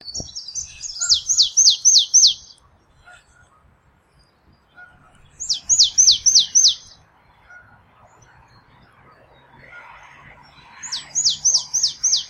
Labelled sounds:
Marsh Tit (Poecile palustris)
- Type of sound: song
- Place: Woluwe-Saint-Pierre, Bruxelles, Belgium
- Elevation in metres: 60
- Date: 2016-04-10 09:00